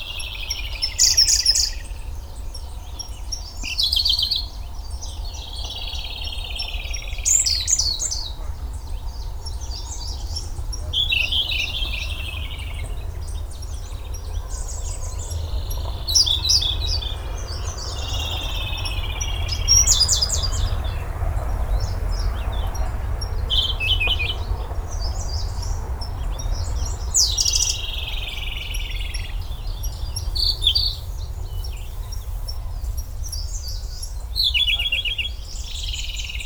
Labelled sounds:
Siberian Blue Robin (Larvivora cyane)
- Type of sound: song